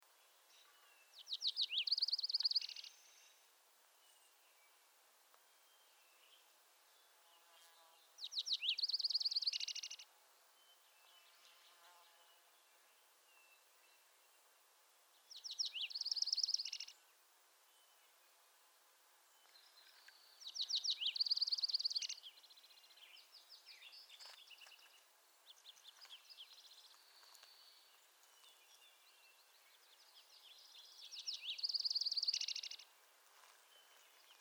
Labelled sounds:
Yellow-eyed Junco (Junco phaeonotus)
- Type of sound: song
- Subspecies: palliatus
- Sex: male
- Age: adult
- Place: Clark Peak area, Pinaleño Mountains, Graham County, Arizona, United States
- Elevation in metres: 2700
- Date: 2020-06-10 19:16
- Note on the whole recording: 6 m up on the side branch of a tall conifer; singing very softly here, then dropped down to forage on the ground; earlier it had been singing the same song at medium volume; interval shortened at 0:17 by 40 seconds, then resumed singing very softly at close range from a meter up on top of a couple of burned logs, briefly chasing another bird; best after 0:37; different individual (no 2) from recorded earlier